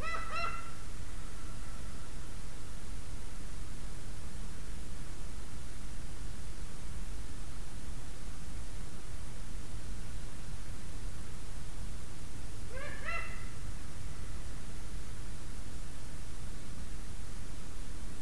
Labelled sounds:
Eurasian Eagle-Owl (Bubo bubo)
- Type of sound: call